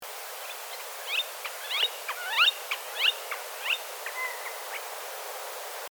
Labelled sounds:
Gilded Flicker (Colaptes chrysoides)
- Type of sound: call
- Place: Saguaro National Park, Western Unit, Pima Co., Arizona, United States
- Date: 2008-02-22 15:00
- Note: 'wicka' call, given from a bird as it was alighting on the side of a saguaro